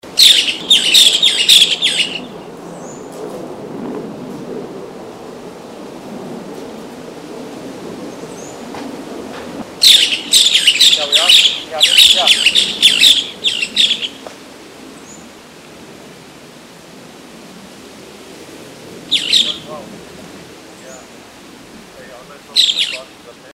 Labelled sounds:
Boat-billed Flycatcher (Megarynchus pitangua)
- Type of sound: call
- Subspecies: mexicanus
- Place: Hotel Bougainvillea, San Jose, Costa Rica
- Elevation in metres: 1500
- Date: 2012-06-28
- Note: Several seen in the grounds of the hotel, a bit windy